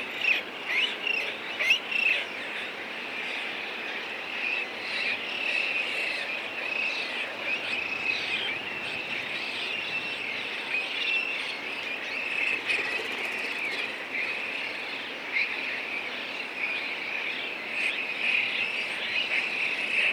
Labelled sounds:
Cassin's Auklet (Ptychoramphus aleuticus)
- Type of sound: song